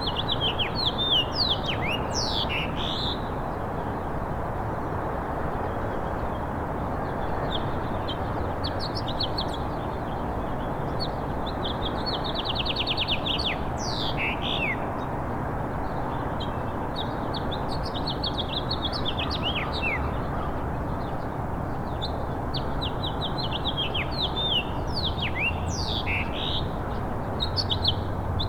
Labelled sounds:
House Finch (Haemorhous mexicanus)
- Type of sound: song